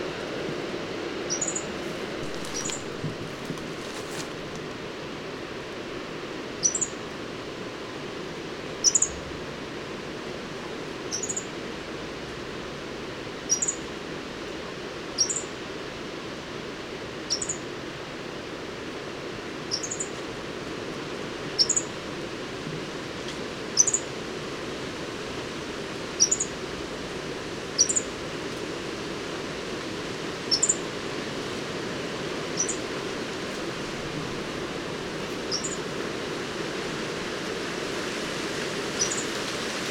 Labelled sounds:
Gansu Leaf Warbler (Phylloscopus kansuensis)
- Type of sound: call